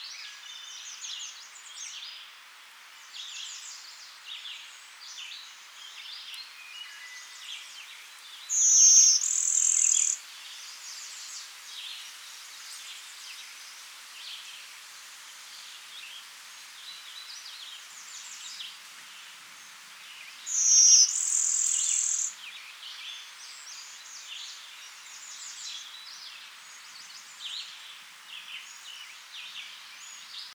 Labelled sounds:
Blue-winged Warbler (Vermivora cyanoptera)
- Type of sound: song